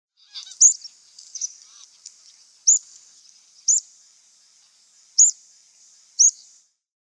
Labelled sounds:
European Rock Pipit (Anthus petrosus)
- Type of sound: flight call
- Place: Hondsbossche Zeewering, Petten, Netherlands
- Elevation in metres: 1
- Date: 2012-09-23 08:00